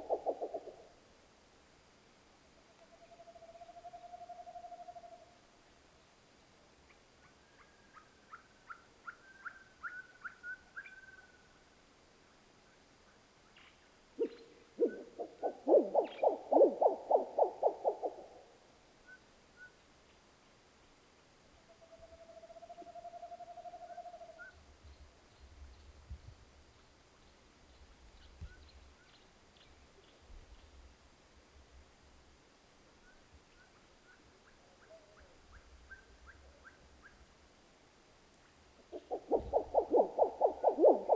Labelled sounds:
Mottled Owl (Strix virgata)